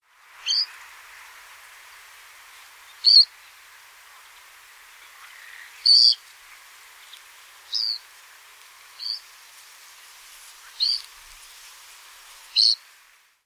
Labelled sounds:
Sandwich Tern (Thalasseus sandvicensis)
- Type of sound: call
- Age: juvenile
- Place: Lucciana, Haute-Corse, Corse, France
- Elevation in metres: 0
- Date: 2011-04-02 07:00